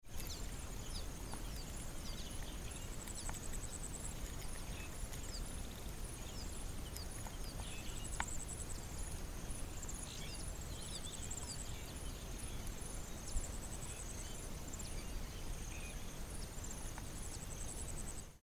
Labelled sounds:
Black-rumped Waxbill (Estrilda troglodytes)
- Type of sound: call
- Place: Juba, South Sudan
- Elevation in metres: 480
- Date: 2009-06-29 18:45
- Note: Contact calls of small flock